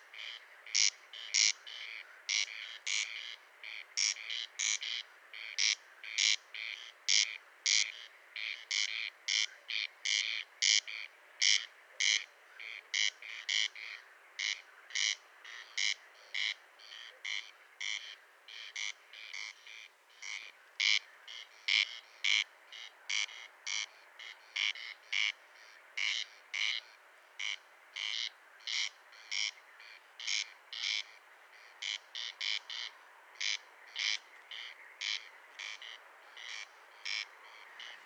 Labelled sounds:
Corn Crake (Crex crex)
- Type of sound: song